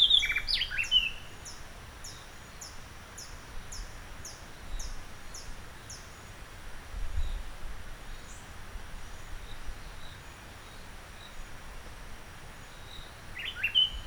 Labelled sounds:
Bay Wren (Cantorchilus nigricapillus)